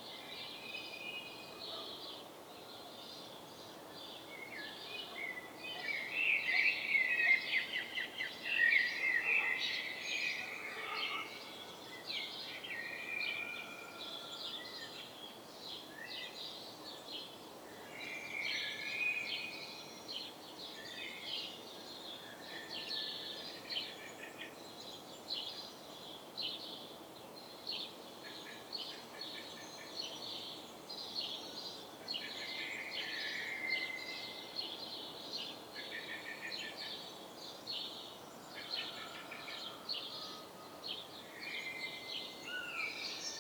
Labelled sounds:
Common Blackbird (Turdus merula)
- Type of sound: song